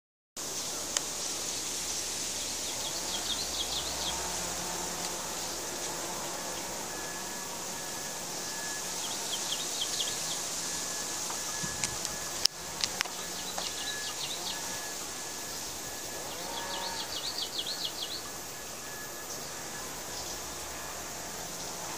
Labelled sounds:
Kamchatka Leaf Warbler (Phylloscopus examinandus)
- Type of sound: call, song
- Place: Honshu (near Osaka), Osaka, Japan
- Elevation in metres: 10
- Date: 2019-05-24 10:53